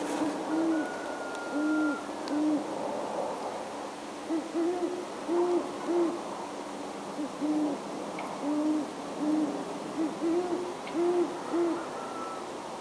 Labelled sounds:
Great Horned Owl (Bubo virginianus)
- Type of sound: song
- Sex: female, male
- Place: Green Heron Slough, Bent County, Colorado, United States
- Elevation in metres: 1200
- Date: 2017-12-14 04:45
- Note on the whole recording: Same as XC450532